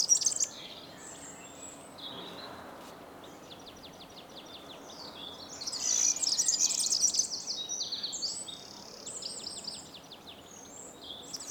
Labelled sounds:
European Serin (Serinus serinus)
- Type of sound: song
- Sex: male
- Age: adult
- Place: Sölvesborg Municipality, Blekinge län, Sweden
- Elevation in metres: 5
- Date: 2020-04-08 08:30
- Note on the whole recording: Recording normalized -3dB High pass filter 250 dB Adult male serin that has returned to the same spot where one nested last summer. Bird was perched up in small birch tree, sandy pine tree habitat, summer house area